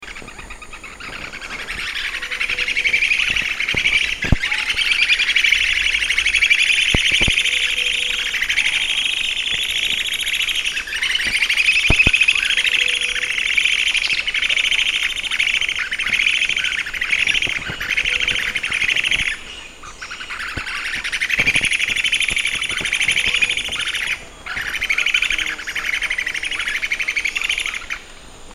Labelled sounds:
Purus Jacamar (Galbalcyrhynchus purusianus)
- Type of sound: song
- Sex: female, male
- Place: Carauari, State of Amazonas, Brazil
- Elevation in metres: 100
- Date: 2014-11-26 09:30